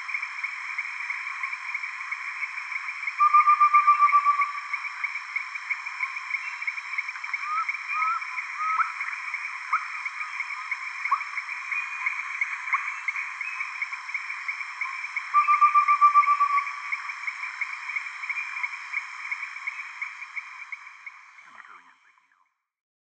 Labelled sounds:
Amazonian Pygmy Owl (Glaucidium hardyi)
- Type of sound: song